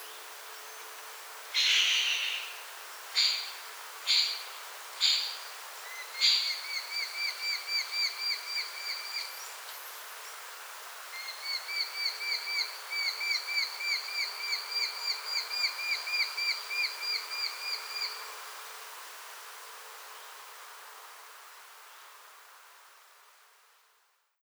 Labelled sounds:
Eurasian Hobby (Falco subbuteo)
- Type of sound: call